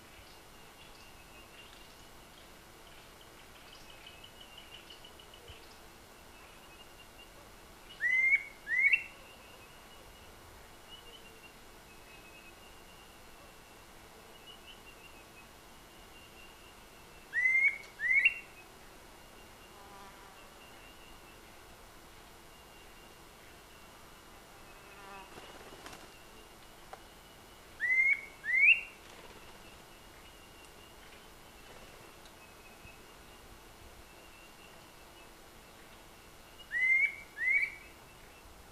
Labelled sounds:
Santa Marta Antpitta (Grallaria bangsi)
- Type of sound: song